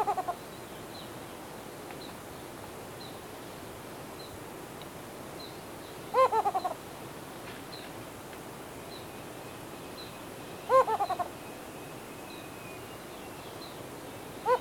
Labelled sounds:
Jocotoco Antpitta (Grallaria ridgelyi)